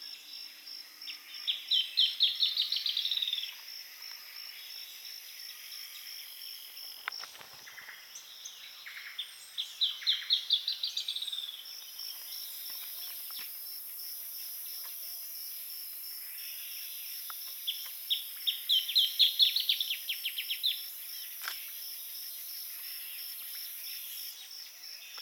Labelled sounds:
Striated Antbird (Drymophila devillei)
- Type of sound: song